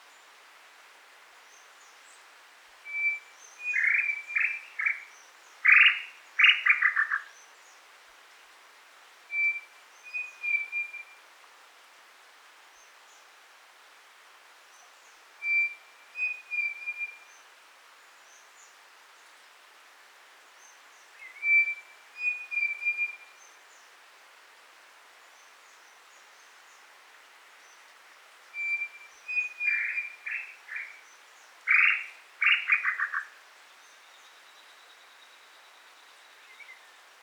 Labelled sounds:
Tataupa Tinamou (Crypturellus tataupa)
- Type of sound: call